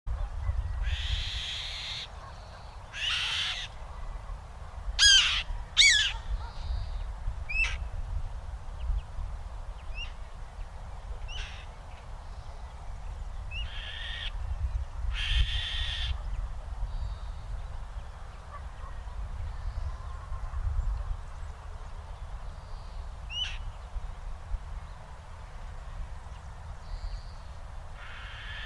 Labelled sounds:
Black-winged Kite (Elanus caeruleus)
- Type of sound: alarm call
- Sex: male
- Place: espartinas, sevilla, andalucía, Spain
- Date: 2017-03-14
- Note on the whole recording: Causa de la alarma desconocida. Esta pareja ha construído el nido en un olivar avandonado cerca del pueblo donde la gente va a pasear y sacar sus mascotas